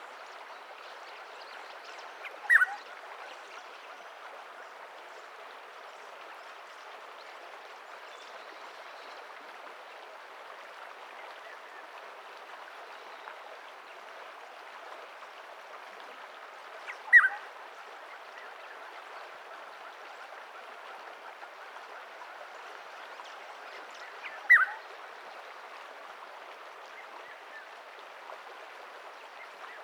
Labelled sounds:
Black-headed Oriole (Oriolus larvatus)
- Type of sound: song
- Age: adult
- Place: Mpala Research Centre Campsite, Laikipia County, Kenya
- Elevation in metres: 1700
- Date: 2022-08-26 06:30